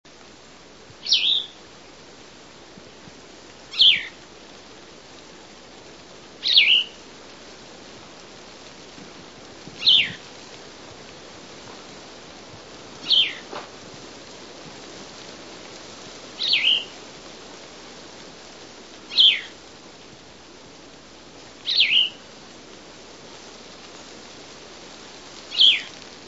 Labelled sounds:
Plumbeous Vireo (Vireo plumbeus)
- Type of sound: song
- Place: Escalante Canyon, Colorado, United States
- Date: 1991-06-23